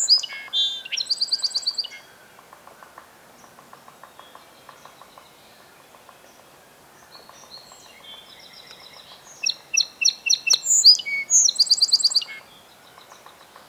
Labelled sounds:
Song Sparrow (Melospiza melodia)
- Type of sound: song